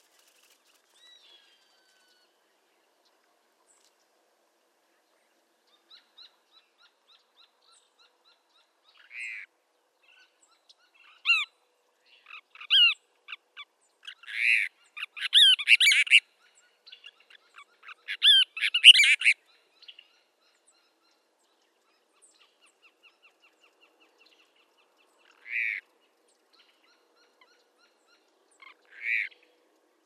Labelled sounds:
Cassin's Kingbird (Tyrannus vociferans)